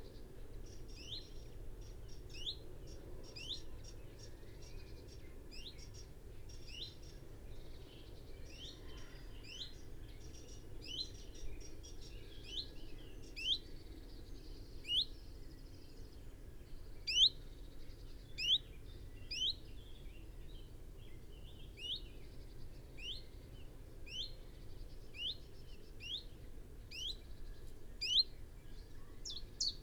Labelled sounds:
Common Chiffchaff (Phylloscopus collybita)
- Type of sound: call, song
- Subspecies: collybita
- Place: Ryedale District (near East Lutton), North Yorkshire, England, United Kingdom
- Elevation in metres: 100
- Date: 2022-04-21 06:23